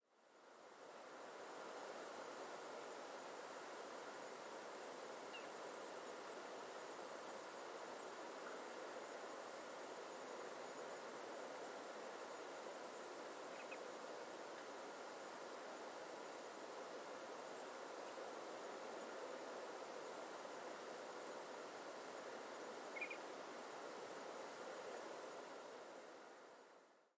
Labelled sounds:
Ruddy Turnstone (Arenaria interpres)
- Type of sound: nocturnal flight call
- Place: Landsort, Nynäshamn Municipality, Stockholms län, Sweden
- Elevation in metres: 10
- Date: 2022-06-18 00:30